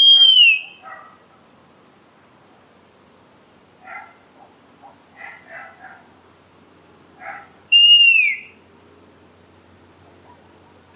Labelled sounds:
Striped Owl (Asio clamator)